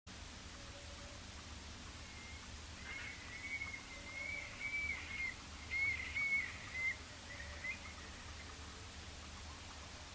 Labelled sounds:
Eurasian Stone-curlew (Burhinus oedicnemus)
- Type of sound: song
- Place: la lantejuela, sevilla, andalucía, Spain
- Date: 2016-04-07